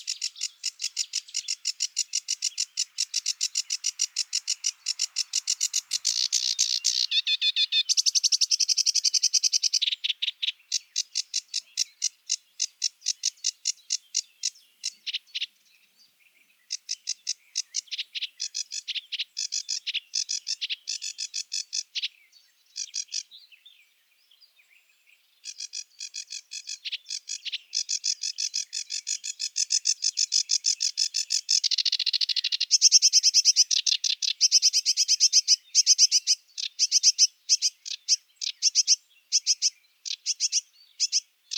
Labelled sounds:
Sedge Warbler (Acrocephalus schoenobaenus)
- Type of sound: song